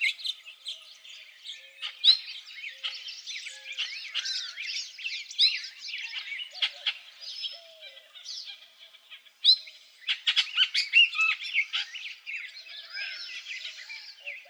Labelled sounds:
Bullock's Oriole (Icterus bullockii)
- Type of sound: song